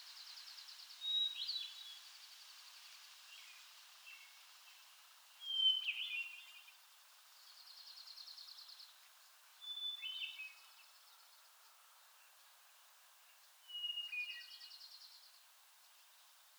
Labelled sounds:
Hermit Thrush (Catharus guttatus)
- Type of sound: song